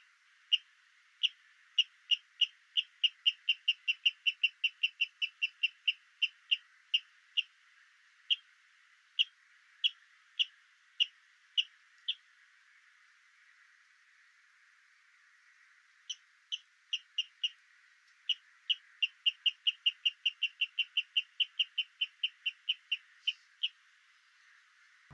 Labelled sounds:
Water Rail (Rallus aquaticus)
- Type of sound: call